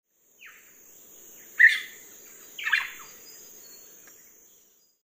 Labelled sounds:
Polynesian Wattled Honeyeater (Foulehaio carunculatus)
- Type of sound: call
- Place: Upolu, Lake Lanoto'o, Western Samoa
- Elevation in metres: 650
- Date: 2012-07-06 07:49
- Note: Bird calling in upper strata of secondary forest